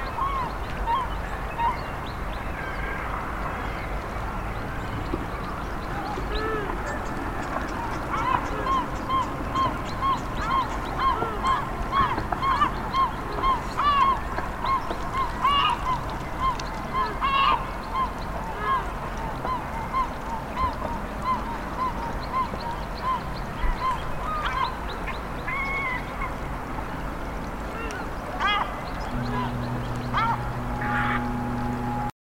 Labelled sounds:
Glaucous-winged Gull (Larus glaucescens)
- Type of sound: call